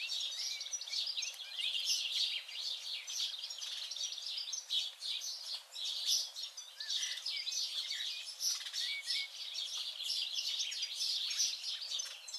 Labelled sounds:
House Sparrow (Passer domesticus)